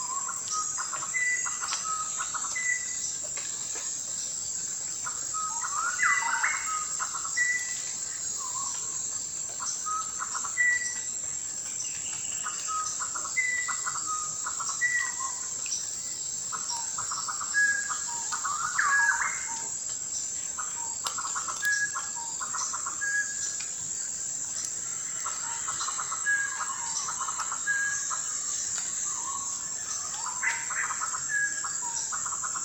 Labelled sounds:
Song Wren (Cyphorhinus phaeocephalus)
- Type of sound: song